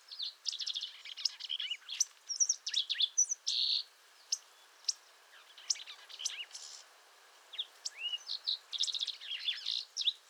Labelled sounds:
Green-tailed Towhee (Pipilo chlorurus)